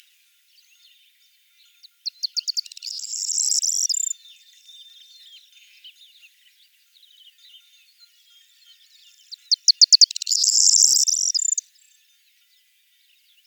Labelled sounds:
Corn Bunting (Emberiza calandra)
- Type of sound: song
- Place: Tarquinia, Viterbo, Lazio, Italy
- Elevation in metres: 160
- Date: 2013-04-17 13:00